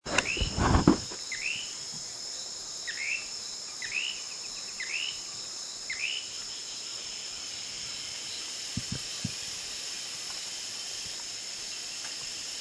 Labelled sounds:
Golden-crowned Manakin (Lepidothrix vilasboasi)
- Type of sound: call
- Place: Novo Progresso, Pará, Brazil
- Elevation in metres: 100
- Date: 2008-07-24 09:30
- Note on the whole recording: a male, answering to playback. Much better recording than previous one